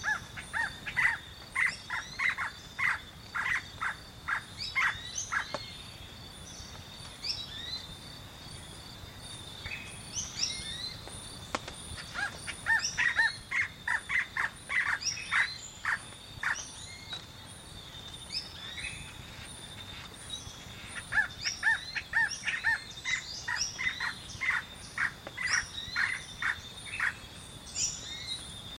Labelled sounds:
Jet Antbird (Cercomacra nigricans)
- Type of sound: duet